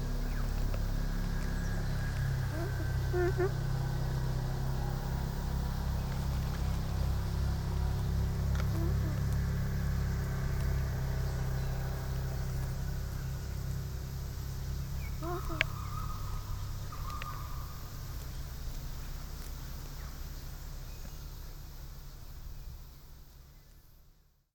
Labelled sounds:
South Island Takahe (Porphyrio hochstetteri)
- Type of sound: call